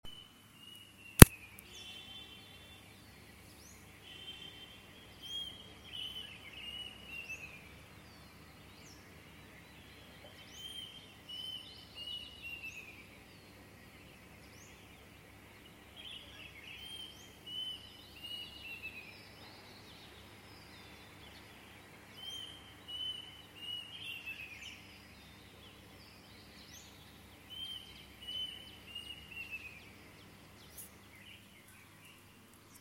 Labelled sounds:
Plaintive Cuckoo (Cacomantis merulinus)
- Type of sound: song
- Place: Zhongshan Shi, Guangdong Sheng, China
- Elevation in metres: 10
- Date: 2016-04-24 05:48
- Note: NO MODIFICATION. SPRING